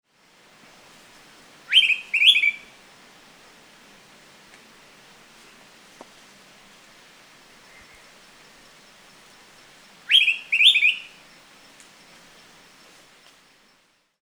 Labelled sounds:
Araripe Manakin (Antilophia bokermanni)
- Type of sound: canto
- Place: RPPN Oásis Araripe, Crato-CE, Ceará, Brazil
- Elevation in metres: 740
- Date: 2017-06-04 09:40